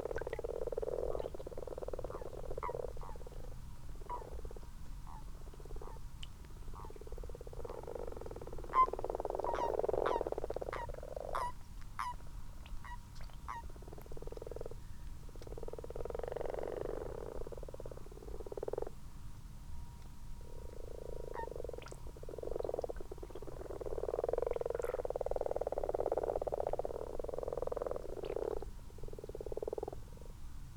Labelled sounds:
Common Frog (Rana temporaria)
- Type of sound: advertisement call